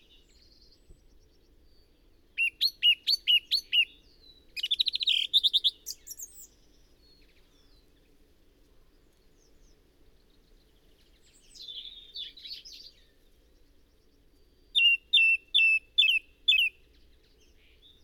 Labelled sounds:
Song Thrush (Turdus philomelos)
- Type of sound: song